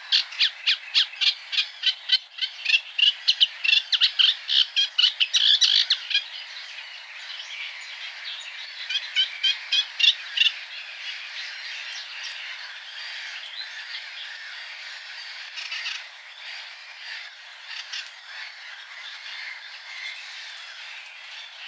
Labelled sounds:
Eurasian Reed Warbler (Acrocephalus scirpaceus)